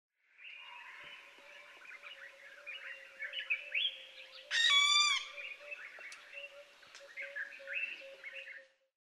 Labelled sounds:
Golden-tailed Woodpecker (Campethera abingoni)
- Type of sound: call
- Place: Mutinondo Wilderness area, Northern Province, Zambia
- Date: 2016-09-13 06:00